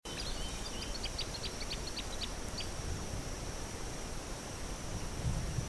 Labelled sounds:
Little Bee-eater (Merops pusillus)
- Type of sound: call, song
- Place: Kakamega Forest Reserve, Kenya
- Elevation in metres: 1600
- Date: 2012-04-07